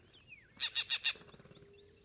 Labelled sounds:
Green Jay (Cyanocorax luxuosus)
- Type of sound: call
- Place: Salineno, Starr Co., TX, United States
- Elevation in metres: 60
- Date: 2015-03-28 07:30